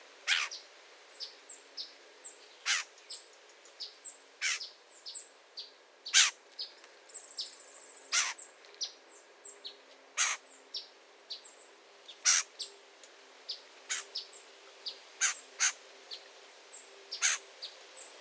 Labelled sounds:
Black Catbird (Melanoptila glabrirostris)
- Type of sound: call
- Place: San Miguel, Cozumel, Quintana Roo, Mexico
- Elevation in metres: 10
- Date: 2016-08-11 15:00